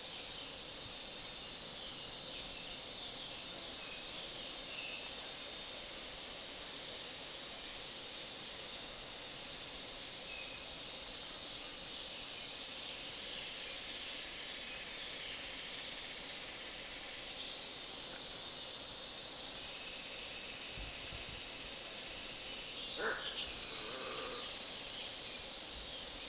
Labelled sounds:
Palm-nut Vulture (Gypohierax angolensis)
- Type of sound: call